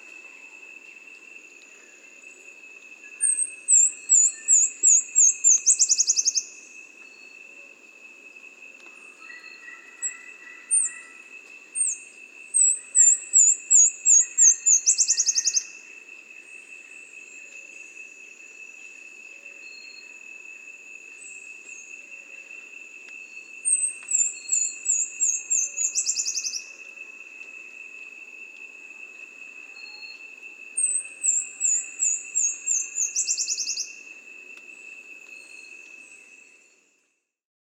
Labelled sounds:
Reddish Hermit (Phaethornis ruber)
- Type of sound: song